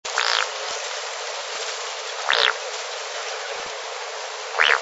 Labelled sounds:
Croaking Ground Dove (Columbina cruziana)
- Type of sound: song
- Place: Churute Reserva, Guayas, Ecuador
- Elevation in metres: 20
- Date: 1990-07-14